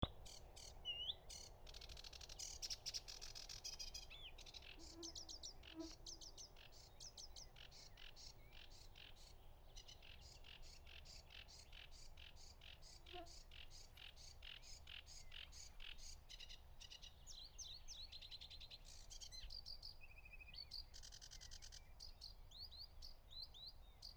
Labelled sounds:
Sedge Warbler (Acrocephalus schoenobaenus)
- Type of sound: song
- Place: Muntee, Valkeakoski, Pirkanmaa, Finland
- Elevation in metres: 80
- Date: 2016-06-22 04:41
- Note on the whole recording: Bird was singing in the bulrushes on the river bank very close to me. No modification of recording